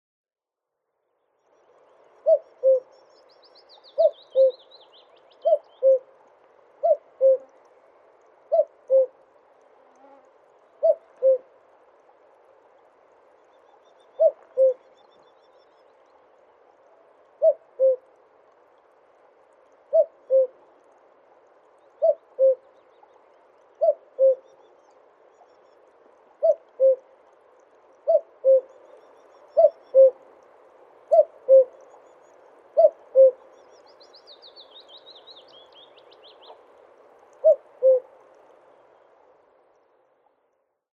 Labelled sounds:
Common Cuckoo (Cuculus canorus)
- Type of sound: call
- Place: Tynset, Hedmark, Norway
- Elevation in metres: 950
- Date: 2013-06-19 18:30